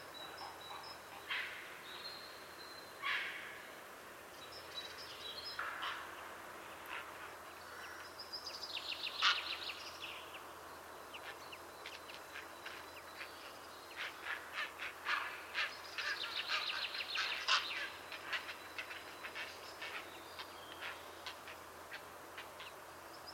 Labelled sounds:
Grey Heron (Ardea cinerea)
- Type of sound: call